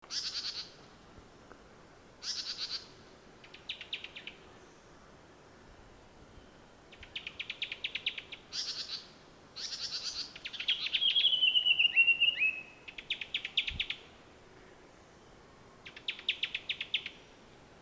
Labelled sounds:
Malagasy Paradise Flycatcher (Terpsiphone mutata)
- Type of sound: call, song
- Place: Berenty Private Reserve, Madagascar
- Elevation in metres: 30
- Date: 2019-08-06 14:30